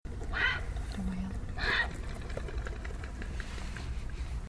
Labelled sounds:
Grey Heron (Ardea cinerea)
- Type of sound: flight call
- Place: Margem do Rio Minho, Vila Nova de Cerveira, Viana do Castelo, Portugal
- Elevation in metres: 0
- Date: 2017-10-07 14:44